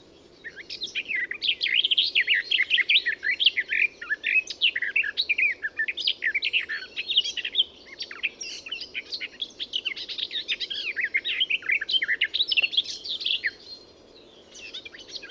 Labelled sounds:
Garden Warbler (Sylvia borin)
- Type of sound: song